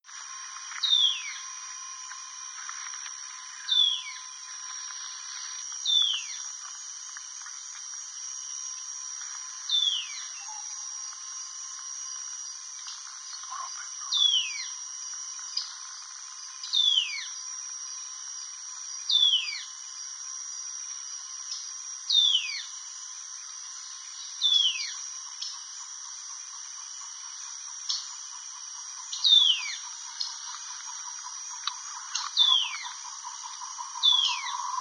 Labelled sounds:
Dot-backed Antbird (Hylophylax punctulatus)
- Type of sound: call
- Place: Cristalino Jungle Lodge, MT, Brazil
- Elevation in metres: 260
- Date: 2017-09-03 17:30